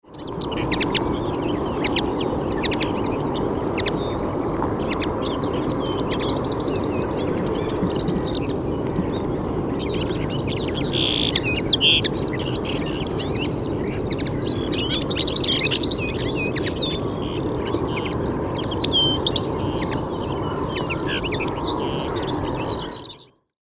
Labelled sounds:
Common Linnet (Linaria cannabina)
- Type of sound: call, song
- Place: Kirschgartshausen, Mannheim, Germany
- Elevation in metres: 97
- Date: 2011-04-17 6:50
- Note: bird sitting on top of some low weeds in a feeding area uttering quiet sub-somg like sounds